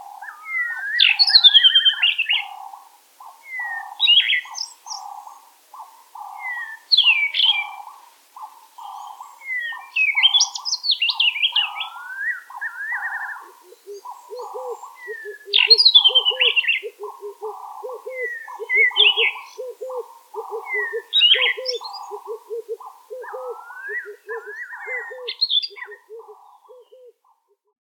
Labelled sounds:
Cape Robin-Chat (Cossypha caffra)
- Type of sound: song